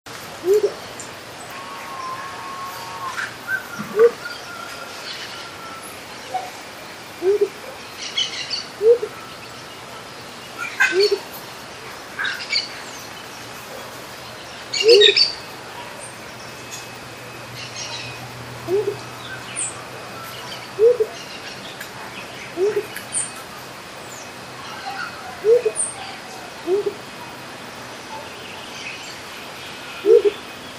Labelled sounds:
Amazonian Motmot (Momotus momota)
- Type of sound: song
- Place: Reserva do Setor Sítio de Recreio Caraíbas-Goiânia, Goiás, Brazil
- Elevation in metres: 750
- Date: 2017-10-14 07:14